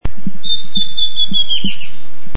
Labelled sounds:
Southern Chestnut-tailed Antbird (Sciaphylax hemimelaena)
- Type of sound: song
- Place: Explorer's Inn, Tambopata, Peru